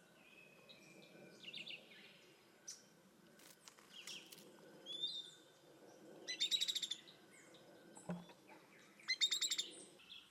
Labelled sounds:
Fork-tailed Tody-Tyrant (Hemitriccus furcatus)
- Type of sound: song